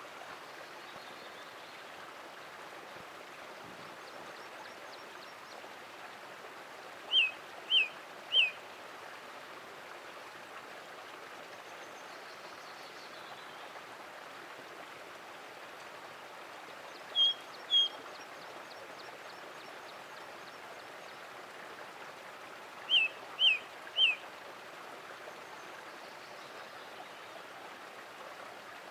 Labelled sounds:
Ring Ouzel (Turdus torquatus)
- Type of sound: song